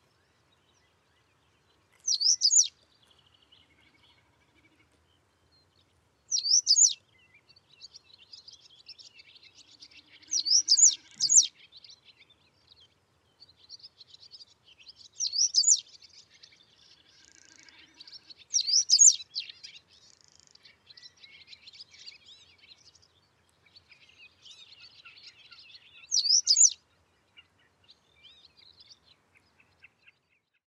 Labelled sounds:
Citrine Wagtail (Motacilla citreola)
- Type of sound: song